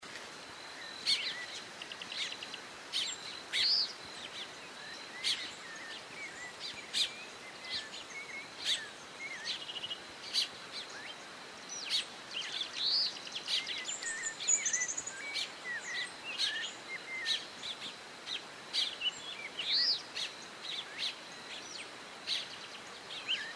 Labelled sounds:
Lemon-rumped Tanager (Ramphocelus icteronotus)
- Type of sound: song
- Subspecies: icteronotus
- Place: Carretera El Cisne - Ambocas, Loja, Ecuador
- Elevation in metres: 1000
- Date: 2010-12-28 12:00